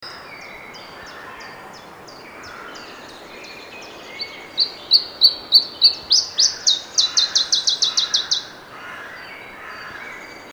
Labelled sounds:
Iberian Chiffchaff (Phylloscopus ibericus)
- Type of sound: song
- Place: Amsterdam, Amsterdam, Noord-Holland, Netherlands
- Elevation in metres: 0
- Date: 2013-05-18 14:15